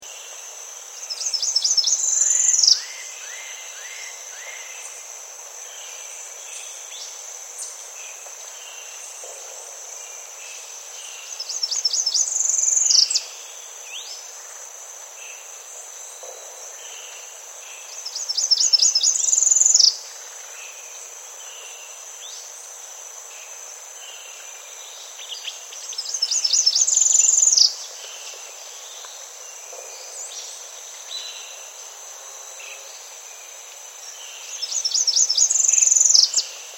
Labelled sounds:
Tropical Parula (Setophaga pitiayumi)
- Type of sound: Song
- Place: Serranía Pilón, Pilón Lajas Biosphere Reserve, Beni, Bolivia
- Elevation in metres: 350
- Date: 1997-04-09 18:00
- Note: And some unidentified sounds. At 820 m